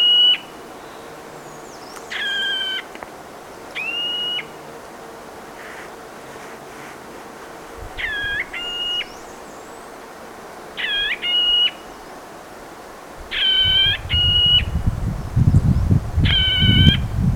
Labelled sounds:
Siberian Nuthatch (Sitta arctica)